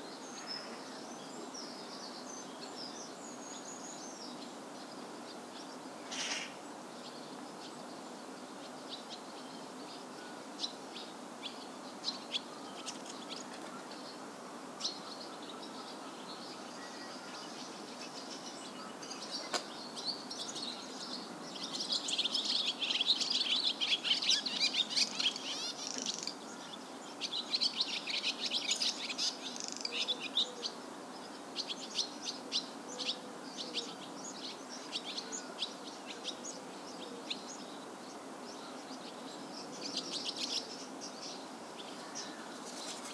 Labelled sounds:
Barn Swallow (Hirundo rustica)